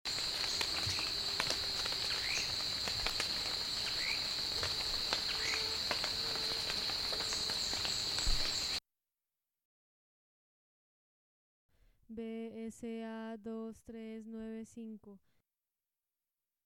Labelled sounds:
Golden-headed Manakin (Ceratopipra erythrocephala)